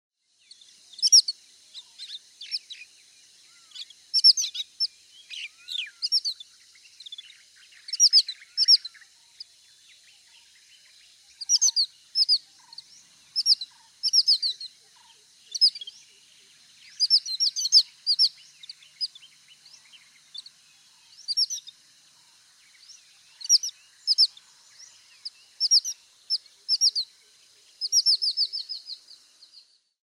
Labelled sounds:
Yellow-billed Babbler (Argya affinis)